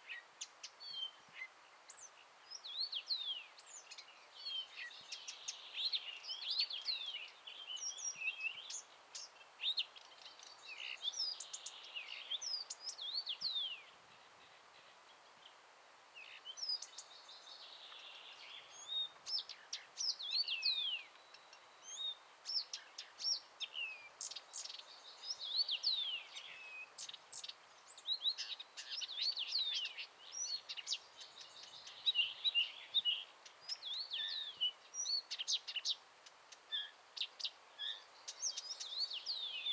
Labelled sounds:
Blyth's Reed Warbler (Acrocephalus dumetorum)
- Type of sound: song